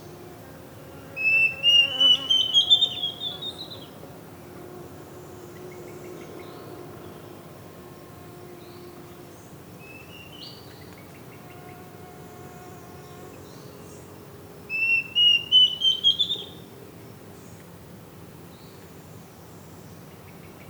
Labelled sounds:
Northern Chestnut-tailed Antbird (Sciaphylax castanea)
- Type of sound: song